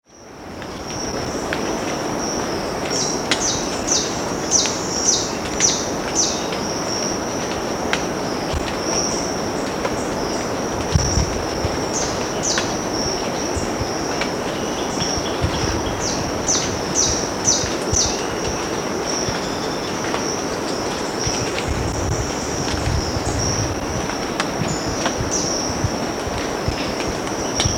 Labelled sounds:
Brown Violetear (Colibri delphinae)
- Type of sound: song
- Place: Carchi: Chilma, Ecuador
- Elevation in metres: 1850
- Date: 2002-02-04 11:40